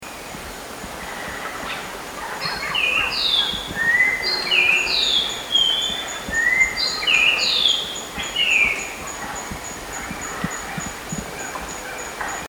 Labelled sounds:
Epaulet Oriole (Icterus cayanensis)
- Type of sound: song
- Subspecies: chrysocephalus
- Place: Amajari, State of Roraima, Brazil
- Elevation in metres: 130
- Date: 2019-01-28 07:30